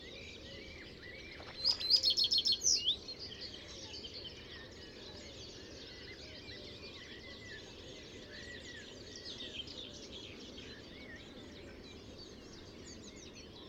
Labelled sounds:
Common Reed Bunting (Emberiza schoeniclus)
- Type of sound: song
- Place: Wageningen, Wageningen, Gelderland, Netherlands
- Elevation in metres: 10
- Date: 2017-06-11 07:30
- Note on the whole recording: Bird singing in reed and willows